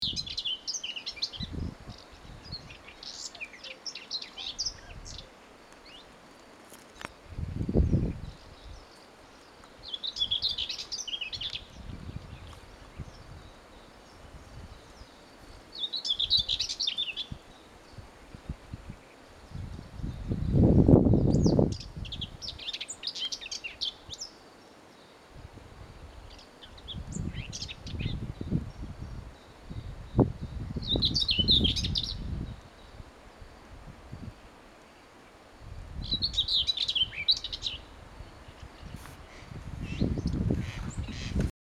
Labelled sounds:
Common Whitethroat (Curruca communis)
- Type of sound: song
- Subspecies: communis
- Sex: male
- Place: Toky, Pidvolochys'kyi district, Ternopil's'ka oblast, Ukraine
- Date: 2020-05-17 19:25